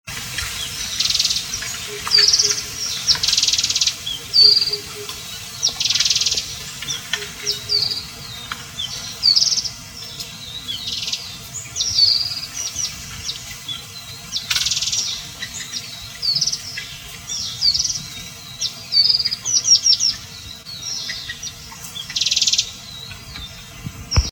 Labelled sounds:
Brown-throated Fulvetta (Fulvetta ludlowi)
- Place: Yonphula, Trashigang, Bhutan
- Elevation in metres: 2500
- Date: 2021-05-12 10:30